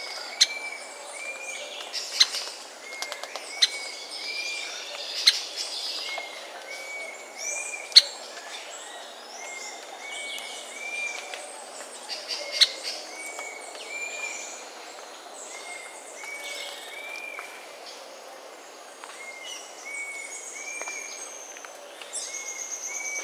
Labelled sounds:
Blood-colored Woodpecker (Veniliornis sanguineus)